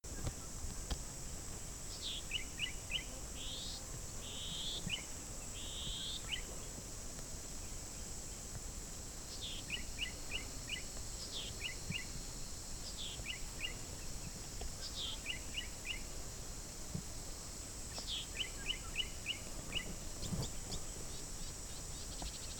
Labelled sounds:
Golden-headed Cisticola (Cisticola exilis)
- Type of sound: call
- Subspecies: diminutus
- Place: Mango farm Dam, Lockhart, Lockhart River Aboriginal Shire, Queensland, Australia
- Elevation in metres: 40
- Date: 2022-01-07 07:30
- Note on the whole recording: Calling well in rank grass ans scrub near the mango farm